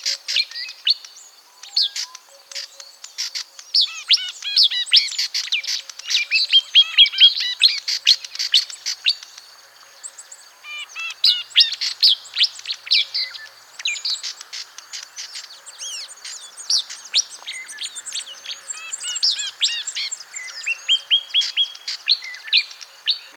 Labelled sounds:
Red-faced Cisticola (Cisticola erythrops)
- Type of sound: song